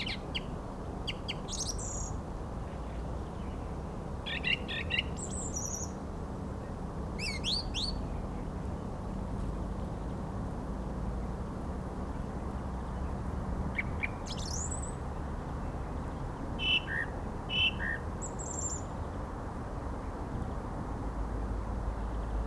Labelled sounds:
Song Thrush (Turdus philomelos)
- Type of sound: song